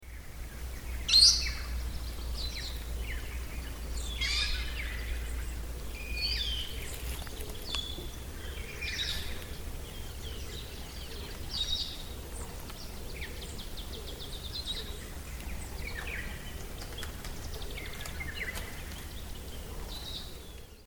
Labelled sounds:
Yellow-fronted Parrot (Poicephalus flavifrons)
- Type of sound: call
- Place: Menagesha National Forest, Ethiopia
- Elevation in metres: 2600
- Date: 2010-12-18 8:00